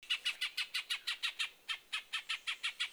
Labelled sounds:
Montserrat Oriole (Icterus oberi)
- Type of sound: alarm call
- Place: South Soufriere Hills, Montserrat, United Kingdom
- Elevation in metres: 550
- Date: 2012-04-25 13:45
- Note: Local breeder